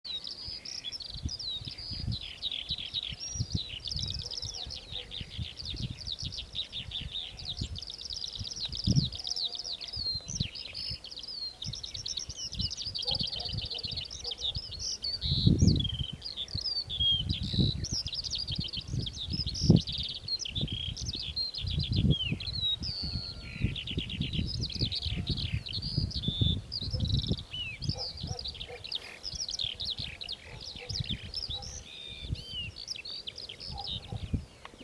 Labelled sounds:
Eurasian Skylark (Alauda arvensis)
- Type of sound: song
- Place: Neman, Nemanskiy rayon, Kaliningradskaya oblast', Russian Federation
- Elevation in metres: 20
- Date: 2016-04-20 07:00